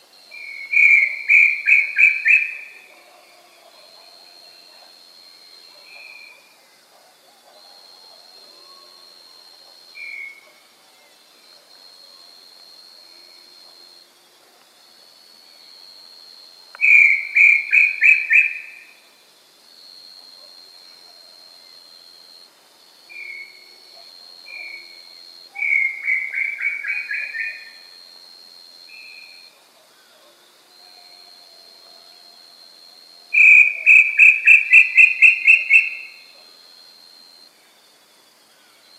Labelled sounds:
Brown Tinamou (Crypturellus obsoletus)
- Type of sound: song